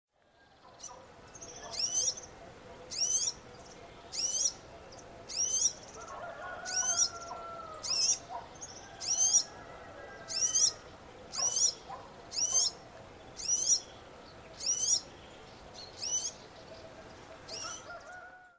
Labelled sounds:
European Serin (Serinus serinus)
- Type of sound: alarm call
- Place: Cádiz, Andalucía, Spain
- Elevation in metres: 0
- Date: 2014-03-18